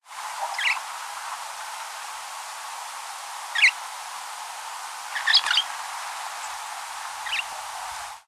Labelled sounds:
Greenish Yellow Finch (Sicalis olivascens)
- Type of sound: call
- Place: Chivay area, Peru
- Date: 2009-08-05 09:00
- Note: ID certainty 100%. (Archiv. tape 548 side A track 115 seq. A)